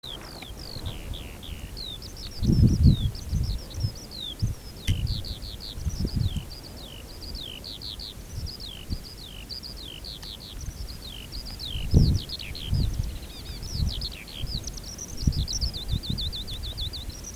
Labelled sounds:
Eurasian Skylark (Alauda arvensis)
- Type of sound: song
- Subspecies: intermedia
- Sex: male
- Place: Khasanskiy rayon, Primorskiy kray, Russian Federation
- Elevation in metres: 10
- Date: 2015-05-11 10:00